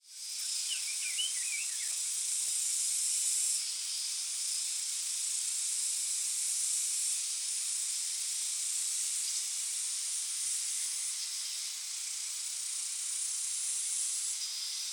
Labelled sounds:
Black-browed Fulvetta (Alcippe grotei)
- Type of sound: song
- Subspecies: grotei
- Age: adult
- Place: Bach Ma National Park, Vietnam
- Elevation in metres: 1000
- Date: 2022-06-03 07:30